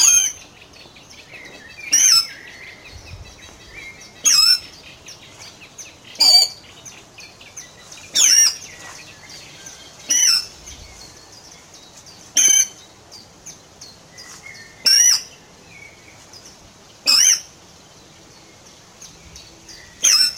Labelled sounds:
Water Rail (Rallus aquaticus)
- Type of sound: alarm call